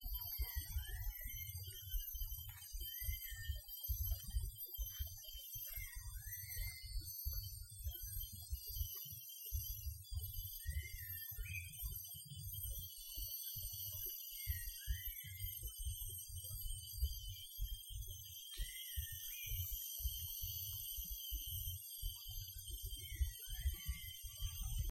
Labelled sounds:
Abbott's Babbler (Malacocincla abbotti)
- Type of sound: song
- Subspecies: olivacea
- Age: adult
- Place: Jelutong Tower, Central Catchment Nature Reserve, Singapore
- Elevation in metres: 30
- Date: 2022-05-12 10:00
- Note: Two birds chasing each other and singing in the undergrowth